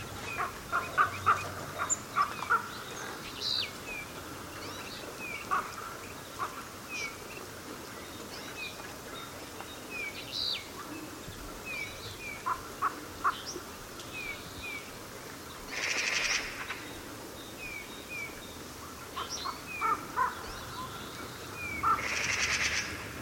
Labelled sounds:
Northern Raven (Corvus corax)
- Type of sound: call, song
- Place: Straumsbukta SNI, Norway
- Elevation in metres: 10
- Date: 2015-04-12 07:30
- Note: Telinga on tripod, Zoom H6